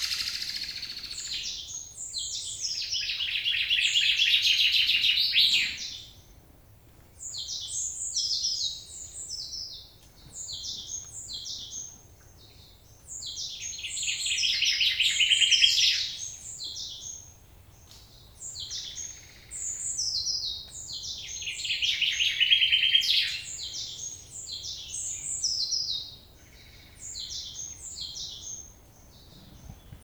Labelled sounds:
Common Chaffinch (Fringilla coelebs)
- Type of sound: song